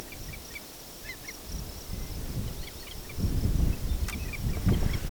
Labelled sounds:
Willet (Tringa semipalmata)
- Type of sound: call
- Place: North Gypsy Basin Rd, Teton County, Montana, United States
- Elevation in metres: 1300
- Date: 2017-06-10 11:54